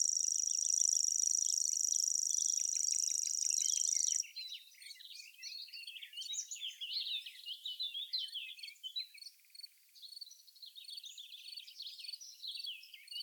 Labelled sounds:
Common Grasshopper Warbler (Locustella naevia)
- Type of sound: song